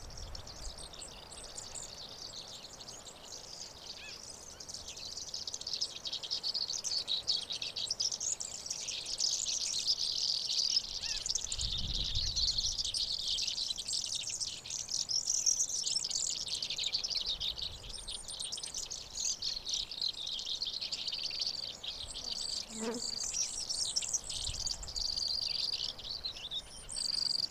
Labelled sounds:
Brewer's Sparrow (Spizella breweri)
- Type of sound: song